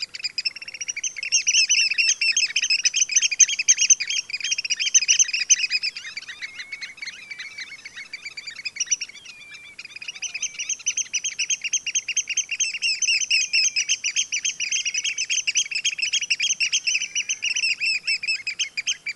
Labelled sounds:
Eurasian Oystercatcher (Haematopus ostralegus)
- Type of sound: flight call